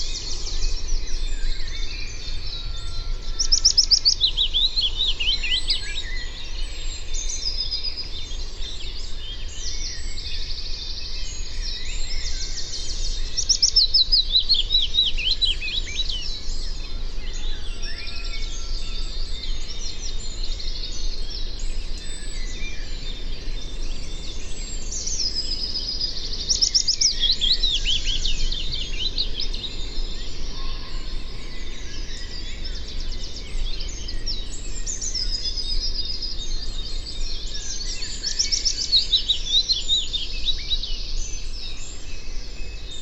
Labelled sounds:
Willow Warbler (Phylloscopus trochilus)
- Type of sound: song